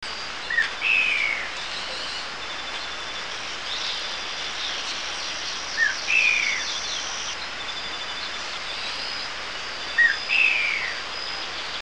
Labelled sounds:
Riparian Antbird (Cercomacroides fuscicauda)
- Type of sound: song
- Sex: male
- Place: Rio Azul - RC Amarakaeri (Madre de Dios), Peru
- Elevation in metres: 400
- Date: 2008-05-06 09:00